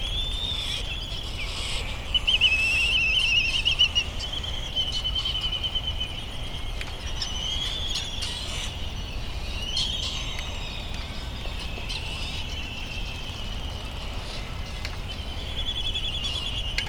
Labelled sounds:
Laysan Albatross (Phoebastria immutabilis)